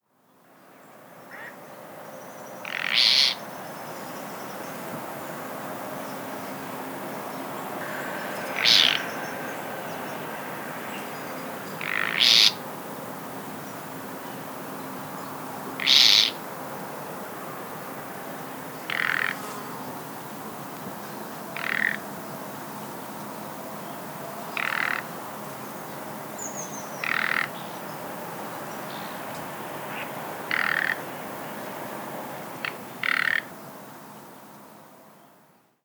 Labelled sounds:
Common Nightingale (Luscinia megarhynchos)
- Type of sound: alarm call, call
- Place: Alt Empordà (near Castelló d'Empúries), Girona, Catalunya, Spain
- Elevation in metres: 0
- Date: 2019-08-15 08:40